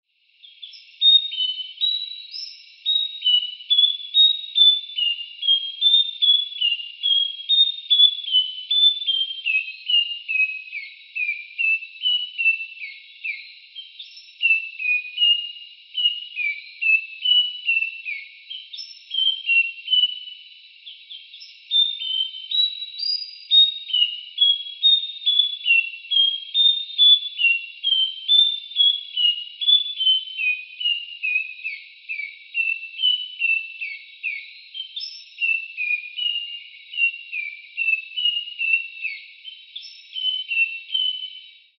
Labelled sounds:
Northern Nightingale-Wren (Microcerculus philomela)
- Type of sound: song
- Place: Lacandon, Chiapas, Mexico
- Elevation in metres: 300
- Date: 2003-05-08